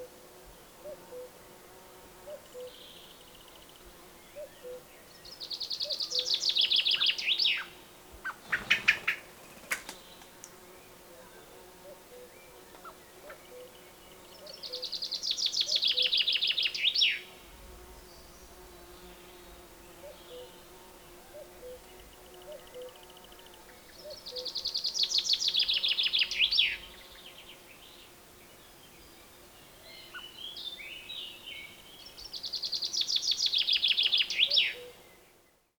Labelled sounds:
Common Chaffinch (Fringilla coelebs)
- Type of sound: song